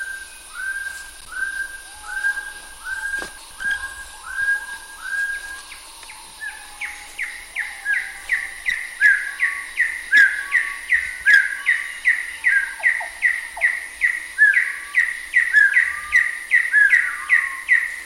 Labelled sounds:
Malayan Partridge (Arborophila campbelli)